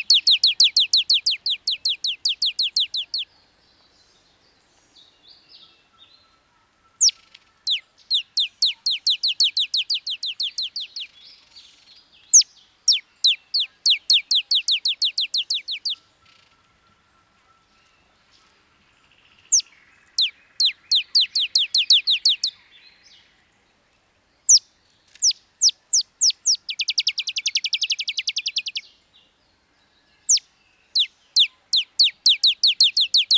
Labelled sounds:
Olive Sparrow (Arremonops rufivirgatus)
- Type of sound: song